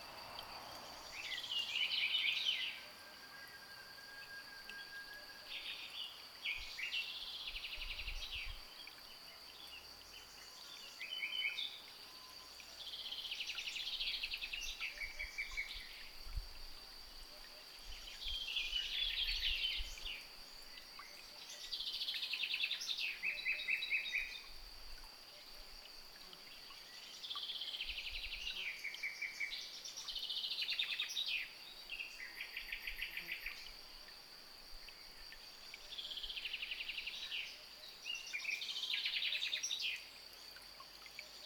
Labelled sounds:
Common Nightingale (Luscinia megarhynchos)
- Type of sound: song